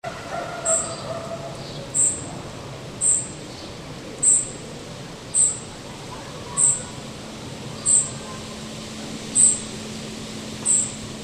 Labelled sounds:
Spotted Flycatcher (Muscicapa striata)
- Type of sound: call
- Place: Palazzolo sull'Oglio, Provincia di Brescia, Lombardia, Italy
- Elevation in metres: 180
- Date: 2016-06-26 18:09